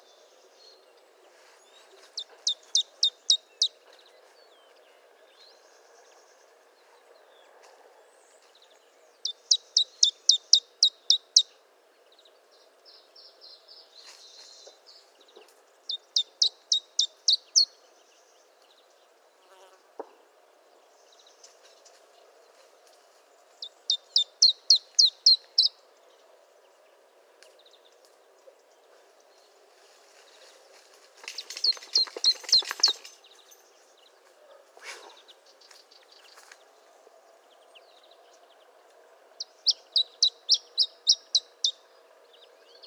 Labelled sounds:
Iberian Chiffchaff (Phylloscopus ibericus)
- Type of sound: song
- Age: adult
- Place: Ervedal, Avis, Portalegre, Portugal
- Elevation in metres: 200
- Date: 2023-02-16 09:30
- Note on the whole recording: Editing: High-pass filter. FOS